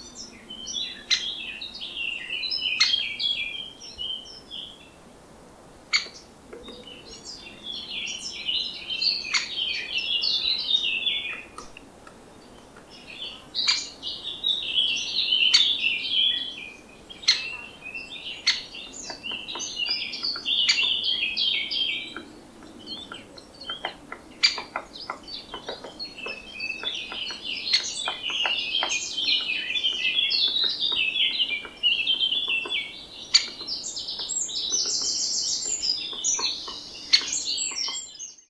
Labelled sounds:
Great Spotted Woodpecker (Dendrocopos major)
- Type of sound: call